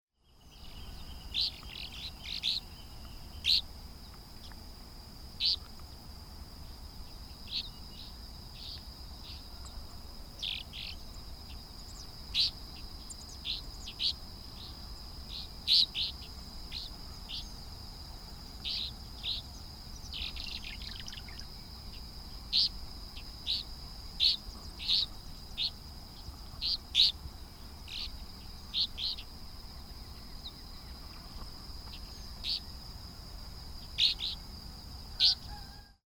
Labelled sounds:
White-rumped Swallow (Tachycineta leucorrhoa)
- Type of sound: call, song
- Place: São José dos Campos, São Paulo, Brazil
- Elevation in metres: 550
- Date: 2011-12-02 11:00